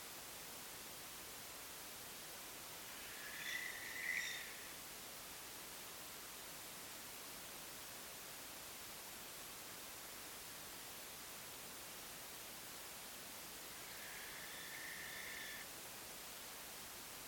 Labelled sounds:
Western Barn Owl (Tyto alba)